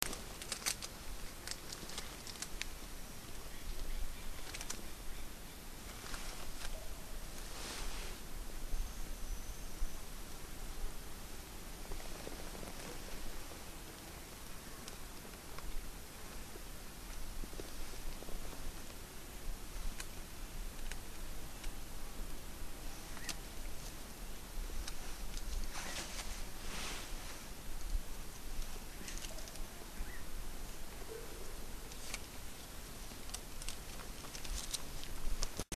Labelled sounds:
Powerful Woodpecker (Campephilus pollens)
- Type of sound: drumming
- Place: La Aurora, Serrania de los Yariguies, Galan, Santander, Colombia
- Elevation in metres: 2700